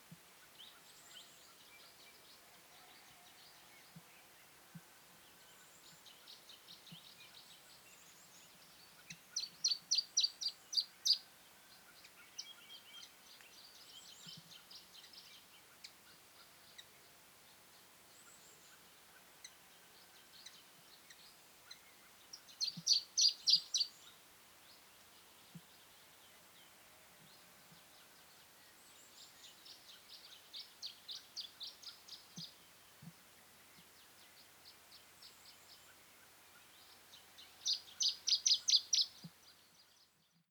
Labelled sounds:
Canary Islands Chiffchaff (Phylloscopus canariensis)
- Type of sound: song